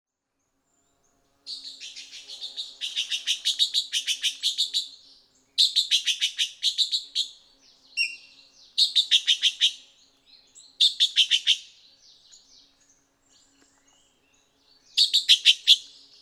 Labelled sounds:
Yellow-billed Blue Magpie (Urocissa flavirostris)
- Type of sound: call
- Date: 2019-04-20 5:56